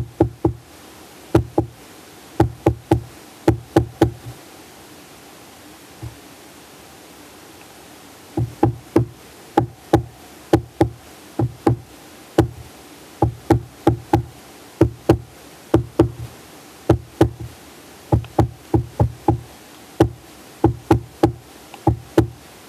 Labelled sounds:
Black Woodpecker (Dryocopus martius)
- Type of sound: drumming